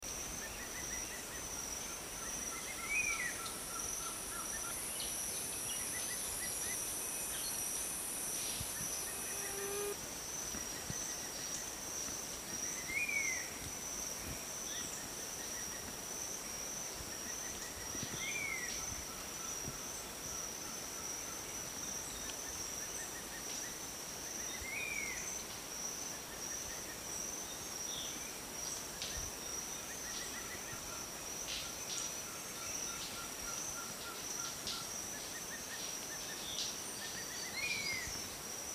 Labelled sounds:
Black Hawk-Eagle (Spizaetus tyrannus)
- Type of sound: flight call, song
- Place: Teixeiras, Minas Gerais, Brazil
- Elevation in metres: 700
- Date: 2013-11-15 10:00